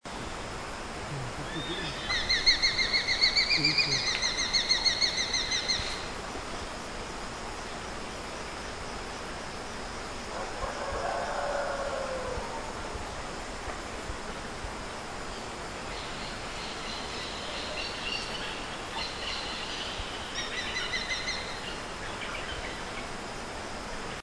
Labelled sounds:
Bat Falcon (Falco rufigularis)
- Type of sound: song
- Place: São Domingos, state of Goiás, Brazil
- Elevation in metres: 600
- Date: 2010-07-10